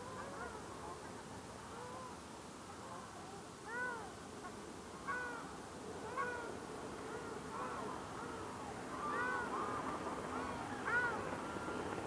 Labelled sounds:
Ruddy Shelduck (Tadorna ferruginea)
- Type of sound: call